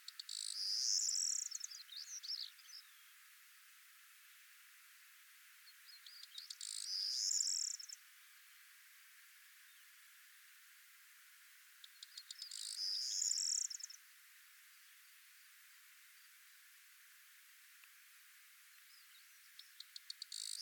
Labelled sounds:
Corn Bunting (Emberiza calandra)
- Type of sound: song